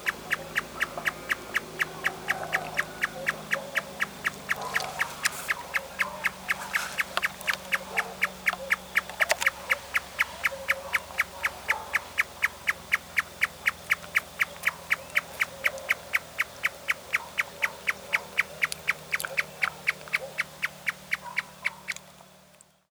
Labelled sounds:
Marsh Tapaculo (Scytalopus iraiensis)
- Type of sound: canto